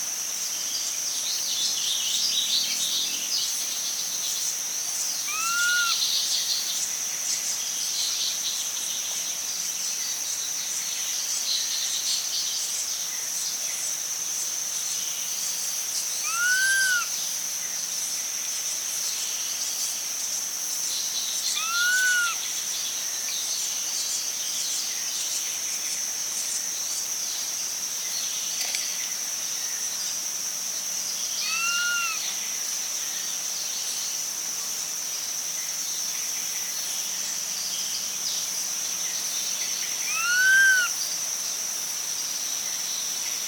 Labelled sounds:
Swainson's Flycatcher (Myiarchus swainsoni)